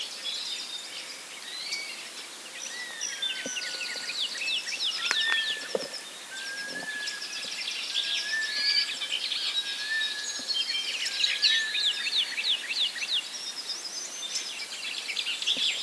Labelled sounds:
Grey Hawk (Buteo plagiatus)
- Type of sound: call
- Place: Santa Maria River, La Paz County, Arizona, United States
- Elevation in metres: 380
- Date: 2015-03-19 07:40
- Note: Distant bird calling from cottonwood-willow riparian. Recording for documentation, amplified. Calling regularly over the several mornings